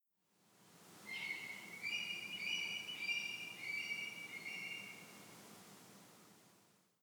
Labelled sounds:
Eurasian Stone-curlew (Burhinus oedicnemus)
- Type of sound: nocturnal flight call
- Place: Cordes-sur-Ciel, Tarn, Occitanie, France
- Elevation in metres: 280
- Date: 2020-03-11 02:10
- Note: High-pass filtered (1000Hz, 6dB)